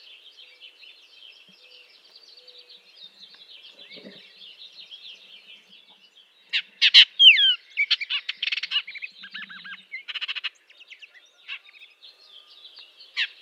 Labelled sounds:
Bullock's Oriole (Icterus bullockii)